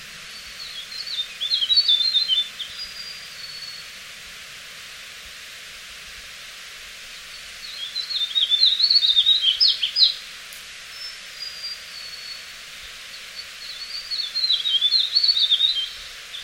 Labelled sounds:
Slaty-backed Flycatcher (Ficedula erithacus)
- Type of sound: song
- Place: Jiuzhaigou, China
- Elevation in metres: 2300
- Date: 2015-05-29 10:30